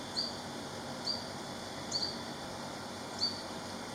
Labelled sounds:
Forest Wagtail (Dendronanthus indicus)
- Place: North Goa (near Usgao-Ganjem VP), Goa, India
- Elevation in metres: 220
- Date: 2022-03-19 09:00